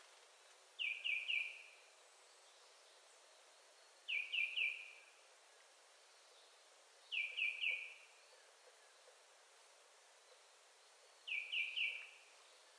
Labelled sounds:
Green Shrike-Vireo (Vireolanius pulchellus)
- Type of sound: song
- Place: Centenario Fragment (Restricted), Panama
- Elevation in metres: 180
- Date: 2021-03-26 09:00
- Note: Singing from the canopy from about 5 meters away and 10 meters high